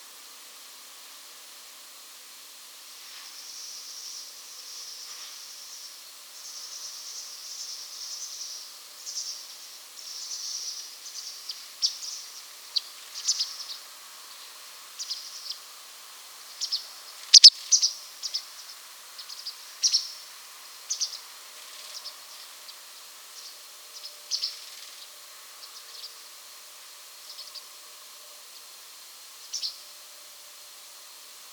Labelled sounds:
White Wagtail (Motacilla alba)
- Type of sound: nocturnal flight call